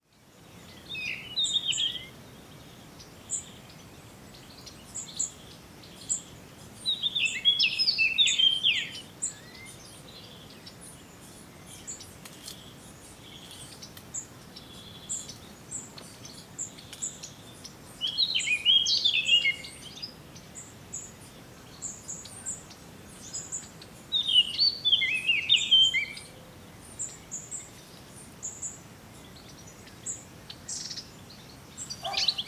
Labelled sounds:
Eurasian Blackcap (Sylvia atricapilla)
- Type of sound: song
- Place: Santa Maria, Tavira, Faro, Portugal
- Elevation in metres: 10
- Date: 2020-03-11 14:08